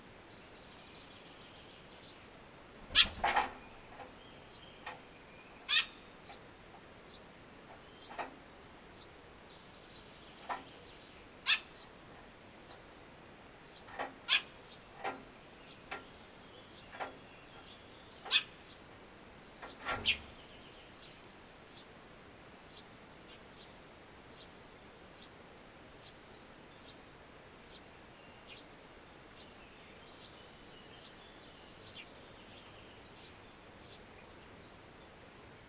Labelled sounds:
Eurasian Tree Sparrow (Passer montanus)
- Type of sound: call
- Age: adult
- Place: Dubrava, Brescki rajon, Brest Region, Belarus
- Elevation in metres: 160
- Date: 2021-06-07 05:40